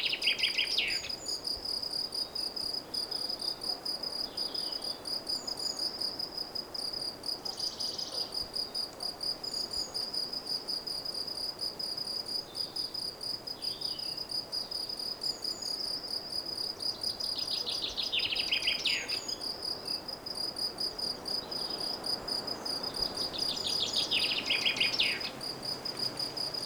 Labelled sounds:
Common Chaffinch (Fringilla coelebs)
- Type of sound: song